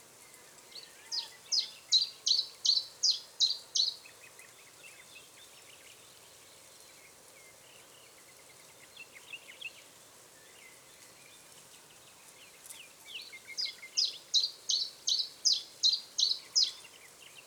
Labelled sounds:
Common Chiffchaff (Phylloscopus collybita)
- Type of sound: song